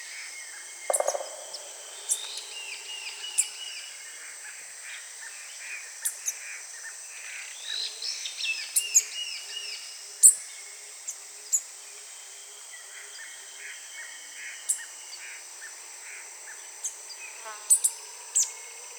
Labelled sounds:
Opal-crowned Tanager (Tangara callophrys)
- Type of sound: call, flight call
- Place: Sani Lodge, Sucumbíos, Ecuador
- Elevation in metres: 240
- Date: 2019-05-18 09:00
- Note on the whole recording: a group of 3 birds, flight calls at end of cut